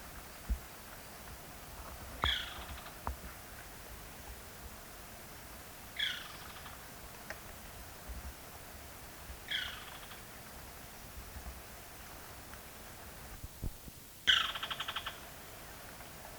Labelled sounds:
Masked Trogon (Trogon personatus)
- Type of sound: call